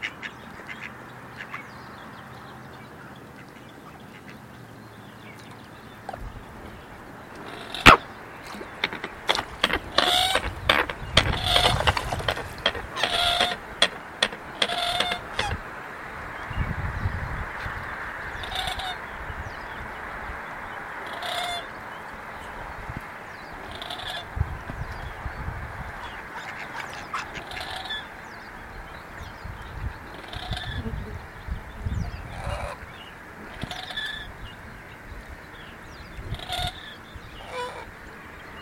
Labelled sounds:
Hawaiian Coot (Fulica alai)
- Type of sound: alarm call, call
- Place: Kailua, Honolulu County, Hawaii, United States
- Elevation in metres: 0
- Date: 2014-12-21 07:30